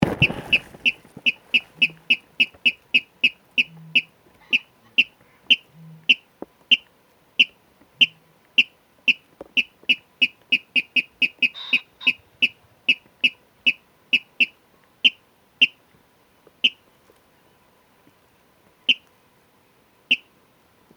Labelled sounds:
Water Rail (Rallus aquaticus)
- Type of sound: song
- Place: Great Britain (near Eldernell), Cambridgeshire, England, United Kingdom
- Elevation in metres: 0
- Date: 2020-05-19 21:15